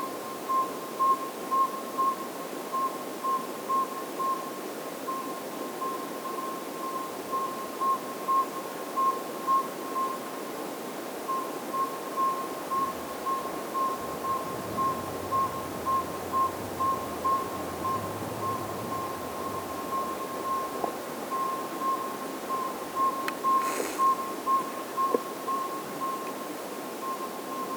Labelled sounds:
Northern Saw-whet Owl (Aegolius acadicus)
- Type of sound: song